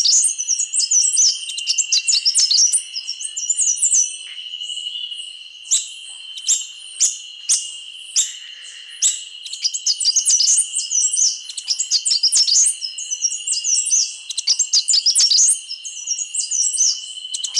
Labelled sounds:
White-lored Warbler (Myiothlypis conspicillata)
- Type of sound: song